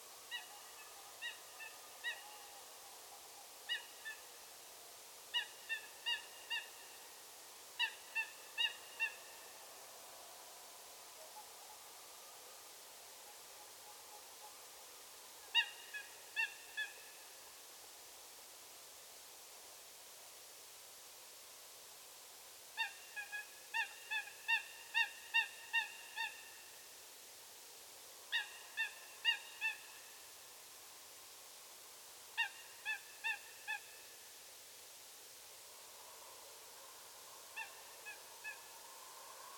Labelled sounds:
Eurasian Coot (Fulica atra)
- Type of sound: nocturnal flight call
- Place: Nyköping Municipality, Södermanlands län, Sweden
- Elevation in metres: 30
- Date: 2023-04-08 22:17